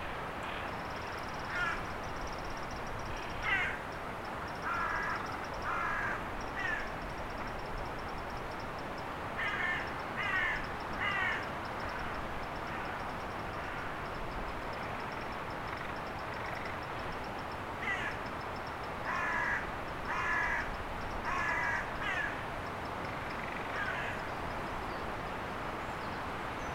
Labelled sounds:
Hooded Crow (Corvus cornix)